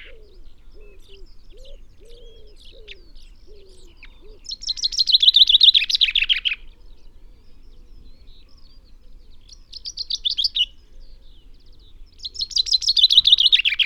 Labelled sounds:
Common Chaffinch (Fringilla coelebs)
- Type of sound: song